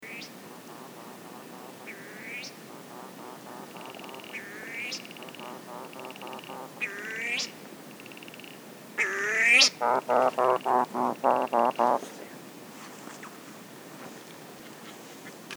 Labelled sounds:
New Guinea Woodcock (Scolopax rosenbergii)
- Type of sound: flight call, song
- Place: Papua Barat, top of Baliem Valley, Lake Habbema trek, Indonesia
- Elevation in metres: 3300
- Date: 2013-07-21 06:22
- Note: Song in flight, presumably the display. Also presumed to be the same individual as XC167013